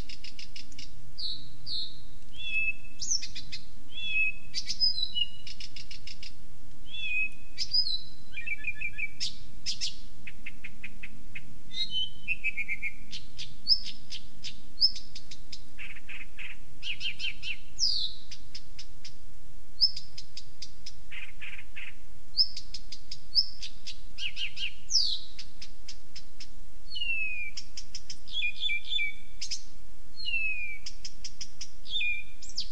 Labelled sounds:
Blyth's Reed Warbler (Acrocephalus dumetorum)
- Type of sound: song